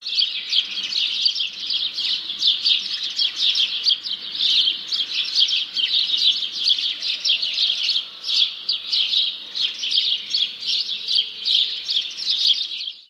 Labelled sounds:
House Sparrow (Passer domesticus)
- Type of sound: song
- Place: Göksü delta, Turkey
- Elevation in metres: 0
- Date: 2007-05-20 07:00